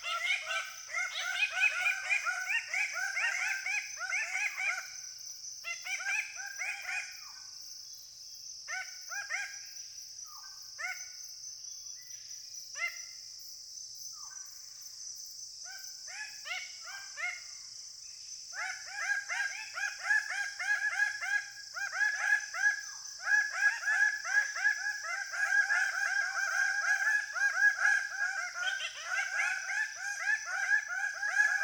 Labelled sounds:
Red Bird-of-paradise (Paradisaea rubra)
- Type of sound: song